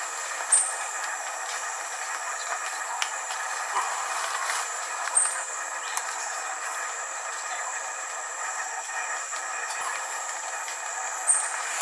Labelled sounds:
Fiery-throated Fruiteater (Pipreola chlorolepidota)
- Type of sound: call
- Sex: male
- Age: adult
- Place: Reserva Natural La Isla Escondida, Orito, Putumayo, Colombia
- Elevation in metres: 850
- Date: 2020-12-22 11:00